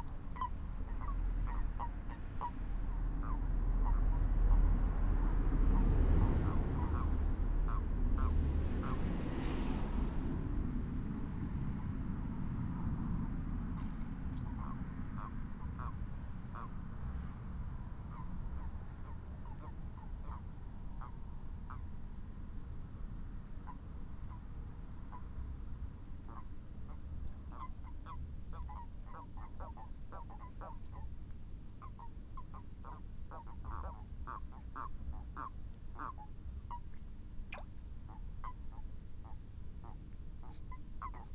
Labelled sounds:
Common Toad (Bufo bufo)
- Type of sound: advertisement call